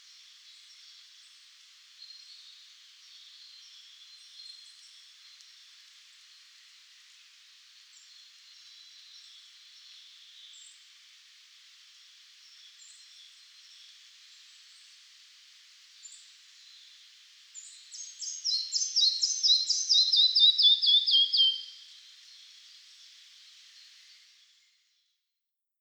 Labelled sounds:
Red-breasted Flycatcher (Ficedula parva)